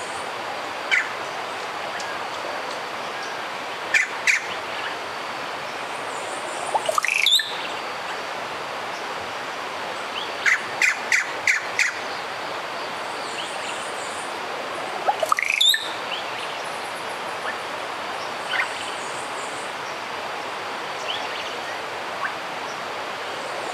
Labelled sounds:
Russet-backed Oropendola (Psarocolius angustifrons)